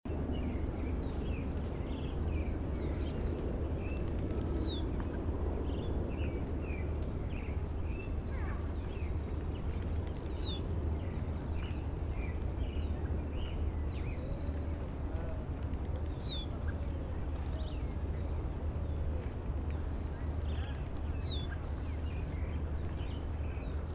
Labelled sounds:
Blue-black Grassquit (Volatinia jacarina)
- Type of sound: song
- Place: Costanera Sur Ecological Reserve, Buenos Aires, Argentina
- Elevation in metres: 2
- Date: 2011-11-01